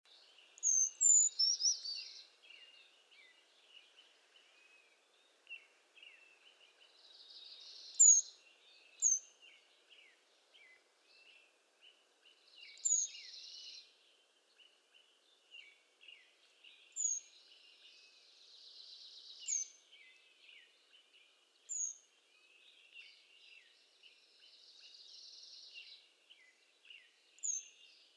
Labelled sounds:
Brown Creeper (Certhia americana)
- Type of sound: call, song
- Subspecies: albescens
- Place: Mesa El Campanero, Yécora, Sonora, Mexico
- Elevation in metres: 2100
- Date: 2018-05-17 05:35
- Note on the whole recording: singing from high in pines; interval altered at 0:51 and 1:30; third recording of this individual